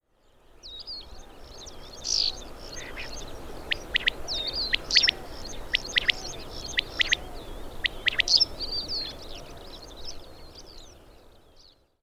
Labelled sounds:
Common Quail (Coturnix coturnix)
- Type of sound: song
- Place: Emek HaMayanot (near Tirat Zvi), Yizrael, North District, Israel
- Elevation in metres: -200
- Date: 2023-01-28 07:30
- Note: One of relatively few freshly cut alfalfa fields in the general area - a little west of the south end of the fishponds at Tirat Tsvi